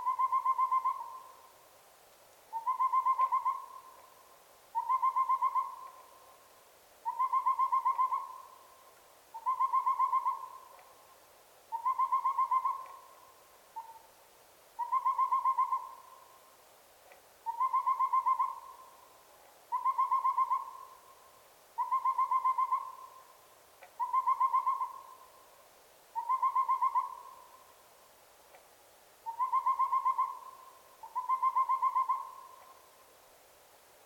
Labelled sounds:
Boreal Owl (Aegolius funereus)
- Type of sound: song